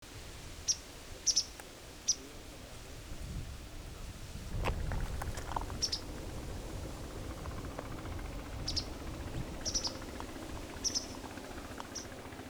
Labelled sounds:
White Wagtail (Motacilla alba)
- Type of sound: call
- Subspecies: leucopsis
- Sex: male
- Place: “ Near Cixi” Hangzhou Bay Wetlands Centre, China
- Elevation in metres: 3
- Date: 2011-10-06 09:00